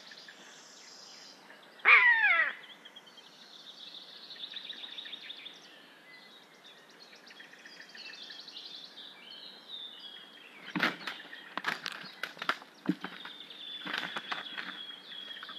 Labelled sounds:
Common Buzzard (Buteo buteo)
- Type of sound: call